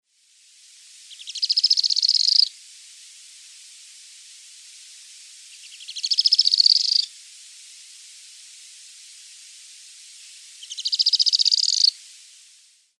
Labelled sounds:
Puna Canastero (Asthenes sclateri)
- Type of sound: song
- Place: PN Quebrada del Condorito, Cordoba, Argentina
- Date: 2007-01-06